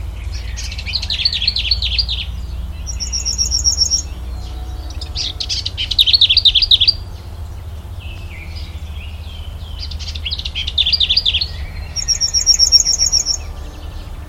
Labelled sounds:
Lesser Whitethroat (Curruca curruca)
- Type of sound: song
- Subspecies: curruca
- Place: Nationalpark Mols Bjerge (near Ronde), Syddjurs Municipality, Central Denmark Region, Denmark
- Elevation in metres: 30
- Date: 2014-05-20 09:00